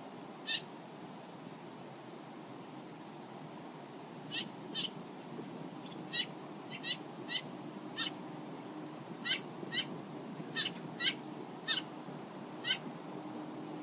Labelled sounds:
Eurasian Tree Sparrow (Passer montanus)